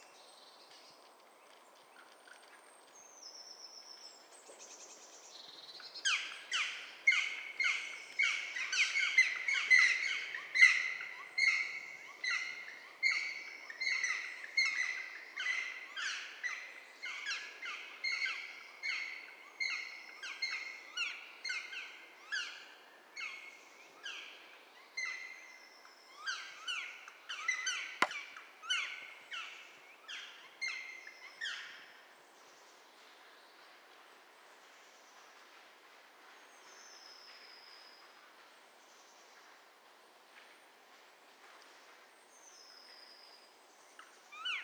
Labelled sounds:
Black Woodpecker (Dryocopus martius)